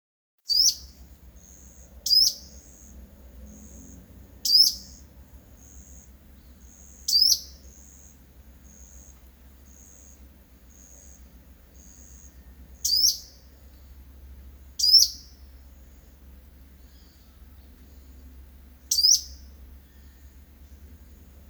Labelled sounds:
Black-throated Antbird (Myrmophylax atrothorax)
- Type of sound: call
- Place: Peperpot plantation, Suriname
- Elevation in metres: 10
- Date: 2019-08-03 10:00